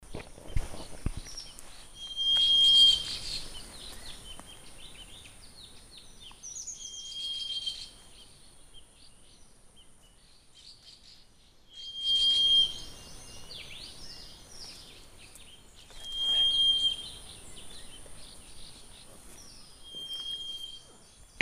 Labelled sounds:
Green Cochoa (Cochoa viridis)
- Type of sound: song
- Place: Eaglenest Wildlife Sanctuary, Arunachal Pradesh, India
- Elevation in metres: 1900
- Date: 2009-04-23 07:00
- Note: Bird had whitish throat - first summer male